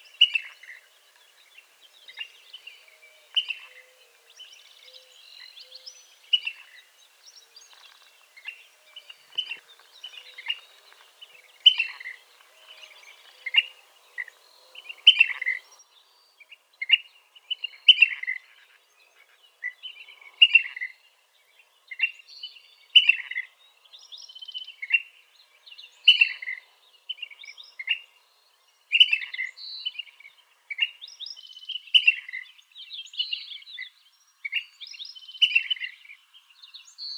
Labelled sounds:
Ash-throated Flycatcher (Myiarchus cinerascens)
- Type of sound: dawn song